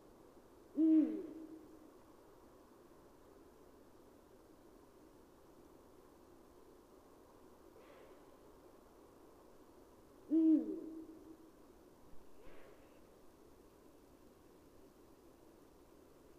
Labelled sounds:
Eurasian Eagle-Owl (Bubo bubo)
- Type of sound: song